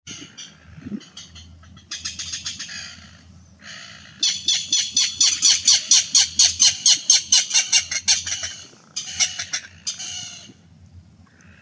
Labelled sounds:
Mangrove Rail (Rallus longirostris)
- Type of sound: call, song
- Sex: female, male
- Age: adult
- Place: Ilha do Lisboa, Mundaú Lagoon, Maceió, Alagoas, Brazil
- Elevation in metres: 0
- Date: 2021-05-03 09:00